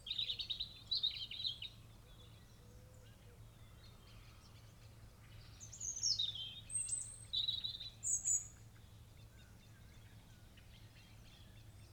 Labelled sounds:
European Robin (Erithacus rubecula)
- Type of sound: song